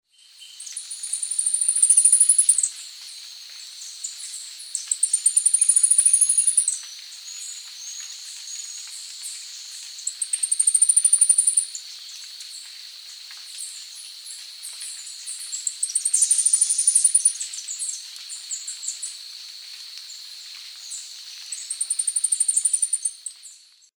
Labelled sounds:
Pearled Treerunner (Margarornis squamiger)
- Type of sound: song
- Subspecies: perlatus
- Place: Napo: 'Cabañas San Isidro', 1-2 km SW Cosanga, Ecuador
- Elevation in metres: 2000